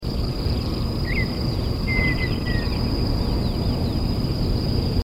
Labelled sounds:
Red-winged Tinamou (Rhynchotus rufescens)
- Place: Est.Ecol.Itapetininga, Itapetininga, São Paulo state, Brazil
- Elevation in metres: 650